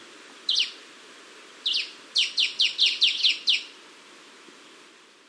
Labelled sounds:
Beautiful Jay (Cyanolyca pulchra)
- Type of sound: alarm call
- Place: Las Tangaras, Choco, Colombia
- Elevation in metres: 1700
- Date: 2017-01-11 08:30